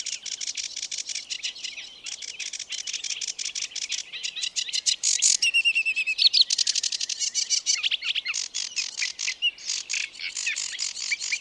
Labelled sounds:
Sedge Warbler (Acrocephalus schoenobaenus)
- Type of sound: song